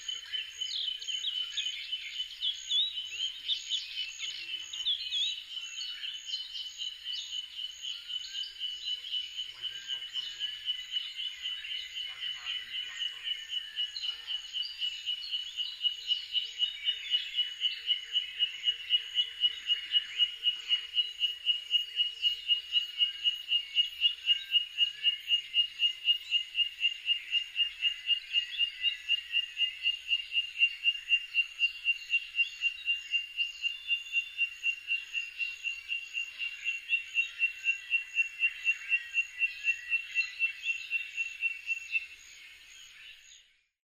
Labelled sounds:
Olive-green Camaroptera (Camaroptera chloronota)